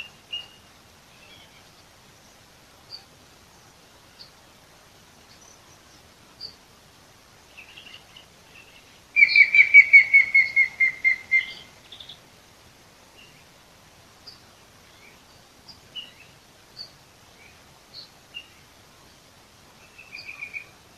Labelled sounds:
Grey-headed Woodpecker (Picus canus)
- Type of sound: song